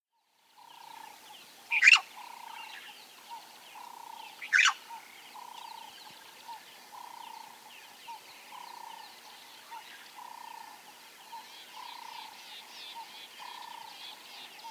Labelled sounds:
Burchell's Starling (Lamprotornis australis)
- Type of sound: call
- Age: adult
- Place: Just N of Satara Rest Camp, Kruger National Park, Mpumalanga, South Africa
- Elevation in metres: 280
- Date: 1994-12-01 06:35
- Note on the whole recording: A single adult bird uttering contact calls from a small thorn tree in open savanna. There is a 20 s period between the 2nd and 3rd calls on this recording. Original analogue recording digitized; modified slightly, using high pass filtering, as well as slight amplification